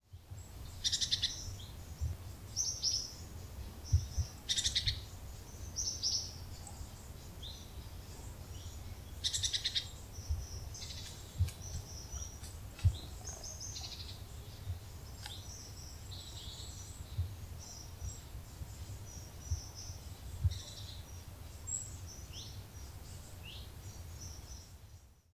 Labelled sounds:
Great Tit (Parus major)
- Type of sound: alarm call, call
- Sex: female, male
- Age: adult
- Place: Capodimonte, Province of Viterbo, Lazio, Italy
- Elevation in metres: 300
- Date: 2022-12-29 12:30